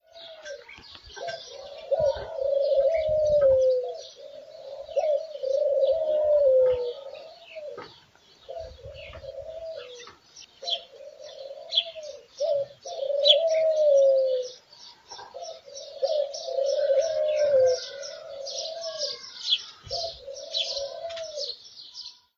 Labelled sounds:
African Collared Dove (Streptopelia roseogrisea)
- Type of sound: song
- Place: Sierra Norte de Sevilla (near Gerena), Sevilla, Andalucía, Spain
- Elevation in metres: 140
- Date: 2020-06-06 13:00
- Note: Could this be some species of dove? I am not sure if it was a native or domesticated species as this was a rural area with some scattered farms